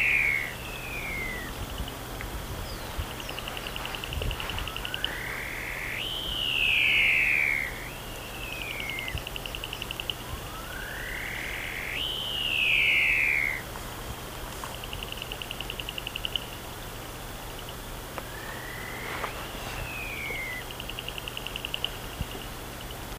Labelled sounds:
Swallow-tailed Nightjar (Uropsalis segmentata)